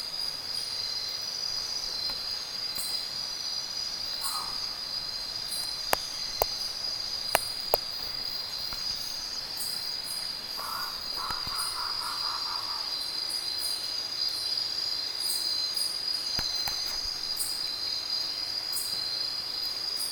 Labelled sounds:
Philippine Frogmouth (Batrachostomus septimus)
- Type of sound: call